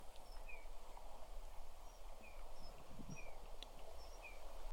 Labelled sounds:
Eurasian Dotterel (Charadrius morinellus)
- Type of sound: flight call
- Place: King's Lynn and West Norfolk District (near Burnham Overy Staithe), Norfolk, England, United Kingdom
- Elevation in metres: 0
- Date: 2022-08-15 15:30